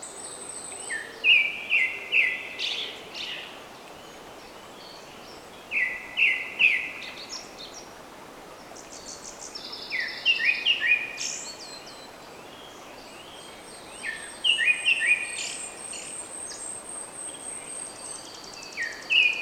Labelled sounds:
Grey-backed Thrush (Turdus hortulorum)
- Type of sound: song